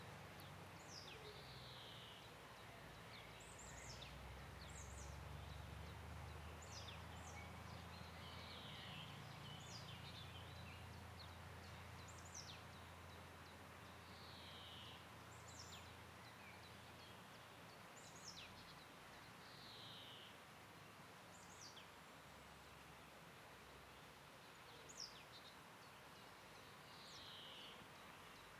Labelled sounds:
European Greenfinch (Chloris chloris)
- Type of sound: call
- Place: Stupava, Malacky, Bratislavský kraj, Slovakia
- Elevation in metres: 220
- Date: 2023-05-06 13:00
- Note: the end of gardens, cloudy, no wind, +19 degrees Celsius, high-passed